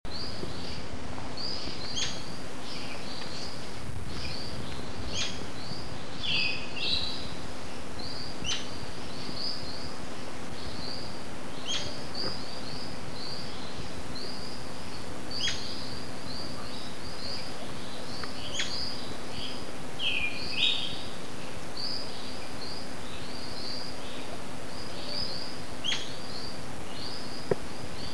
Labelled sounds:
Atlantic Royal Flycatcher (Onychorhynchus swainsoni)
- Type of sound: song
- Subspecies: swainsoni
- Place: Parque Estadual Intervales, SP, Brazil
- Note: now considered as full species by CBRO. Pair nesting